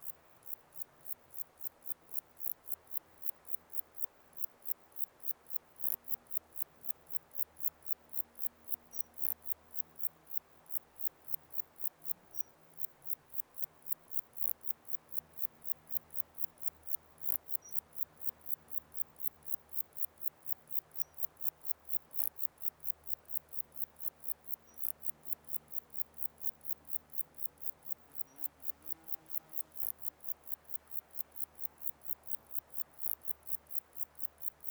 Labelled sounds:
Metrioptera saussuriana
- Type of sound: calling song